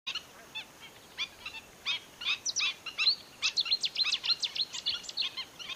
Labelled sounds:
Cetti's Warbler (Cettia cetti)
- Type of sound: song
- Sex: male
- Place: brazo del este, sevilla, andalucía, Spain
- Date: 2015-05-12
- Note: El lugar consiste en una serie de plantaciones de arroz, canales de irrigación para éstas cubiertos de vegetación, praderas de almajo y eriales. En aquel momento los canales de riego aún no tenían agua porque no se había plantado aún el arroz, y a causa de la escasez de lluvias primaverales a penas había unos charcones de agua